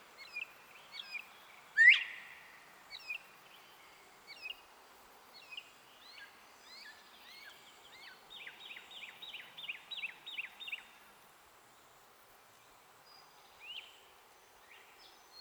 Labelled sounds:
Northern Bobwhite (Colinus virginianus)
- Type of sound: call